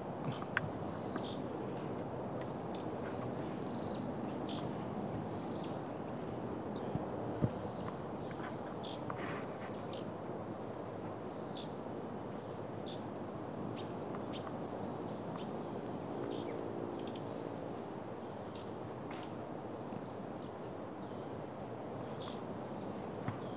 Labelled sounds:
Mugimaki Flycatcher (Ficedula mugimaki)
- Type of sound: call
- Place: Wallace Discovery Centre, Dairy Farm Nature Park, Singapore
- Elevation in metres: 50
- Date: 2017-12-02 09:00
- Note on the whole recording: A pair of mugimaki flycatchers were active at the edge of the jungle